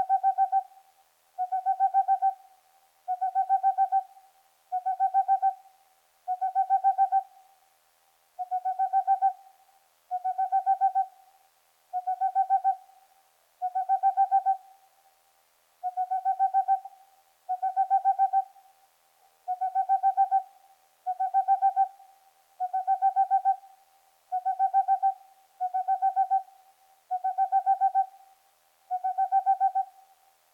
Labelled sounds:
Boreal Owl (Aegolius funereus)
- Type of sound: song